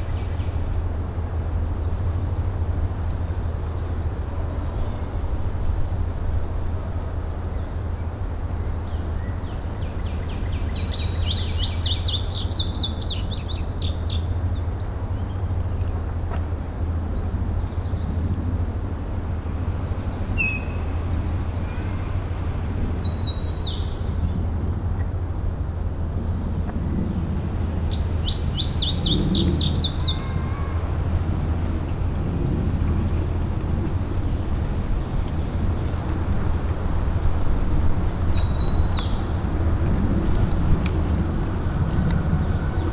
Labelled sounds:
Indigo Bunting (Passerina cyanea)
- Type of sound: song